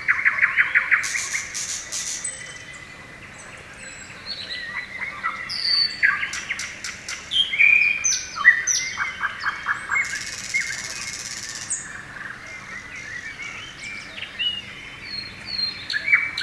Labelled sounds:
Thrush Nightingale (Luscinia luscinia)
- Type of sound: song